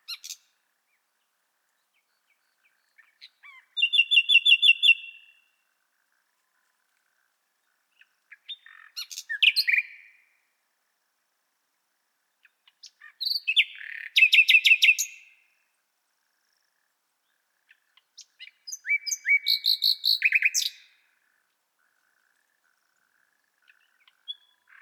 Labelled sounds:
Common Nightingale (Luscinia megarhynchos)
- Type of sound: song